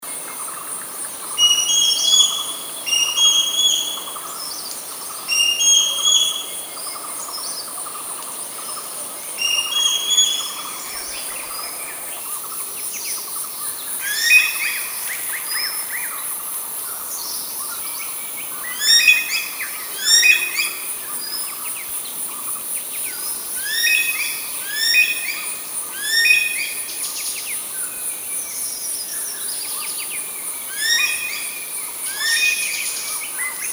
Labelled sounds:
Indochinese Green Magpie (Cissa hypoleuca)
- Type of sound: call
- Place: Phường 4 (near Thành phố Đà Lạt), Thành phố Đà Lạt, Lâm Đồng, Vietnam
- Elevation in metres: 1400
- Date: 2018-03-31 07:45
- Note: One on broadleaf forest slope, below open, mixed forest ridge